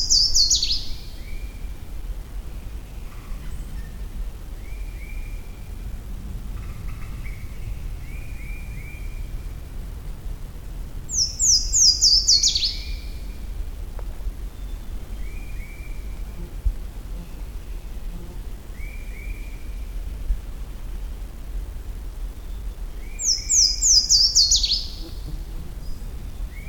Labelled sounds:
Louisiana Waterthrush (Parkesia motacilla)
- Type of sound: song